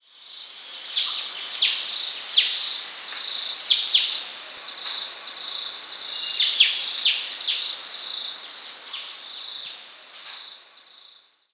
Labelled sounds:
Mountain Bulbul (Ixos mcclellandii)
- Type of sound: call
- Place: Phu Chi Dao, Wiang Kaen District, Chiang Rai, Thailand
- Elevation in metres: 1350
- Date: 2023-09-03 16:59